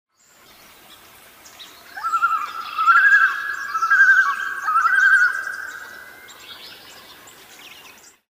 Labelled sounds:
Common Loon (Gavia immer)
- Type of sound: call
- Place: Road 2182, Nicolet National Forest (north of Argonne), Wisconsin, United States
- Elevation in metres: 500
- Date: 2011-05-25 04:54